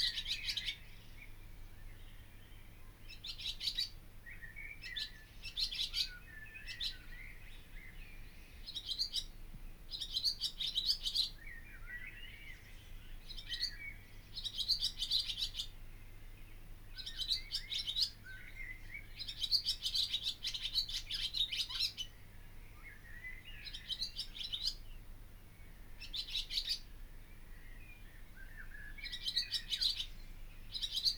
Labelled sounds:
Barn Swallow (Hirundo rustica)
- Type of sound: song